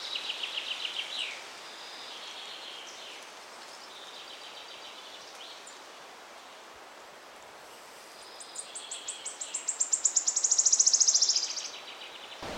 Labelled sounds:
Wood Warbler (Phylloscopus sibilatrix)